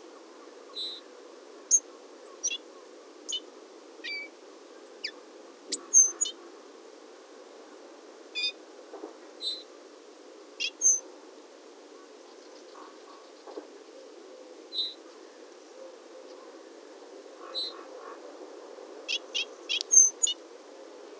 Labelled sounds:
Corsican Finch (Carduelis corsicana)